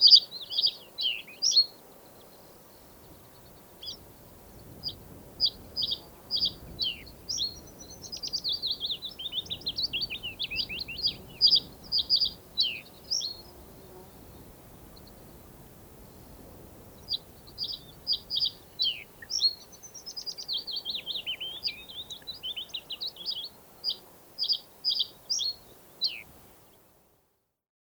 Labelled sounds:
Common Reed Bunting (Emberiza schoeniclus)
- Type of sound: song